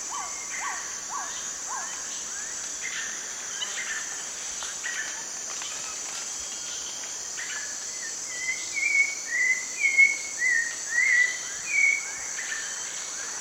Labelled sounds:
Hauxwell's Thrush (Turdus hauxwelli)
- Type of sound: song